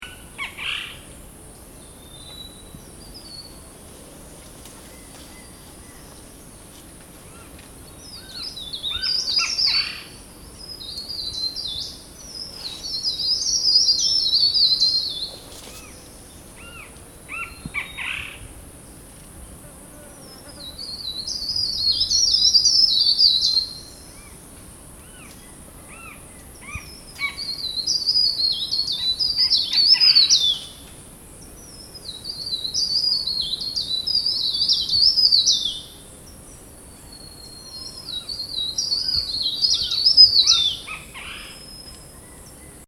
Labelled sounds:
Sumatran Trogon (Apalharpactes mackloti)
- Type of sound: call
- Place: Sumatra, Gunung Kerinci, Indonesia
- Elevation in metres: 1900
- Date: 2017-05-23 11:00